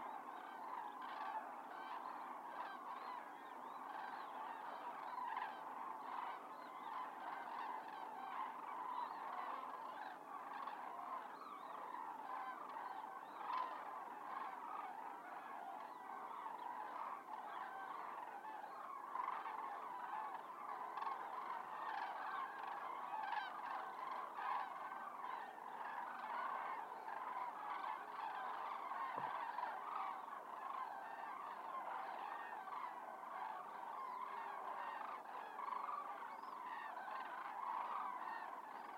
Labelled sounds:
Common Crane (Grus grus)